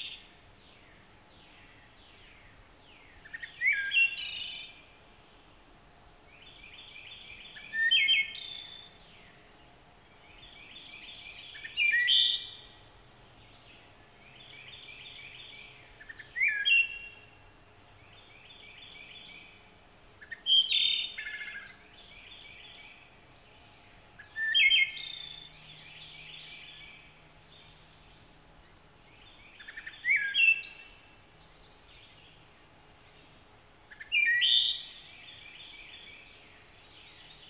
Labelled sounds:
Wood Thrush (Hylocichla mustelina)
- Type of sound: song